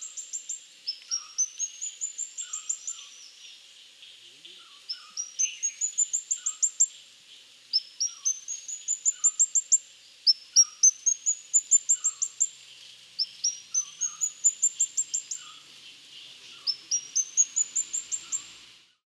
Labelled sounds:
Legge's Flowerpecker (Dicaeum vincens)